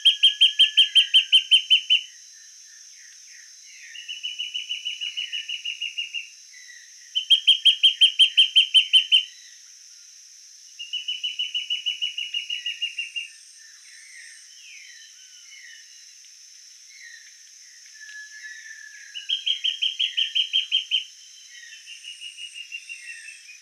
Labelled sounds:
Western Fire-eye (Pyriglena maura)